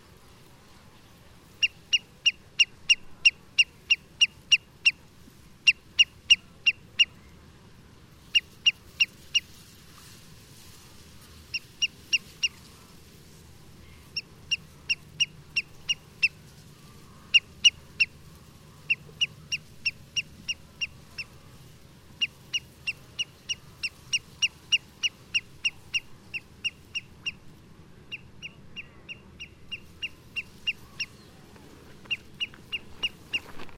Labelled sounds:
Common Greenshank (Tringa nebularia)
- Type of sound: alarm call